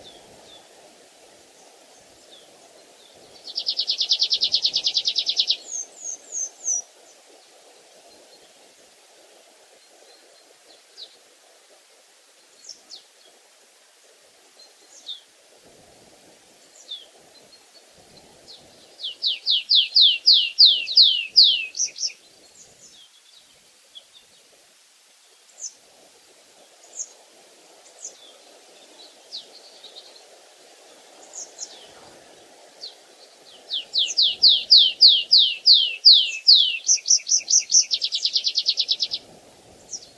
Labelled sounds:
Tree Pipit (Anthus trivialis)
- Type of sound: song